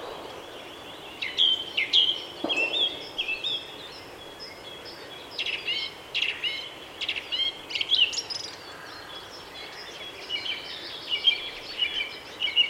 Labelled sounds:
Song Thrush (Turdus philomelos)
- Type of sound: song